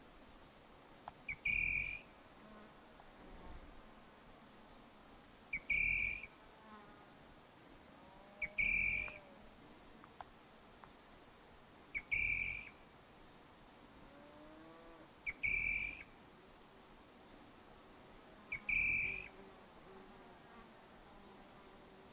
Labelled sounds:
Junin Antpitta (Grallaria obscura)
- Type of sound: song
- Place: KM399.8 on Leymebamba-Abra Barro Negro road, Amazonas, Peru
- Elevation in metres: 3426
- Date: 2011-06-19 08:55
- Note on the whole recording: After playback. Distance to mic. 6m, bird seen. Part of 6min sequence of short song